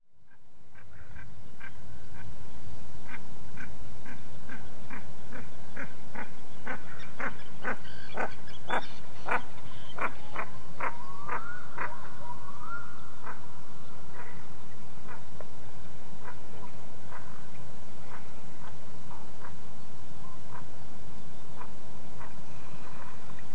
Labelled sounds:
Black-throated Loon (Gavia arctica)
- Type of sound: call, song
- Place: Hällögern; Västerbotten, Sweden
- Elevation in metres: 0
- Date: 2021-07-22 22:00